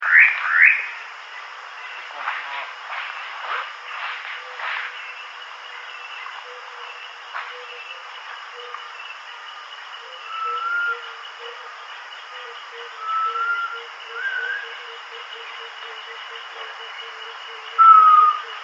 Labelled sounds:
Finsch's Rufous Thrush (Stizorhina finschi)
- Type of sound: call, song
- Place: Kakum National Park, Ghana
- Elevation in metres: 150
- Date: 2012-03-11 17:04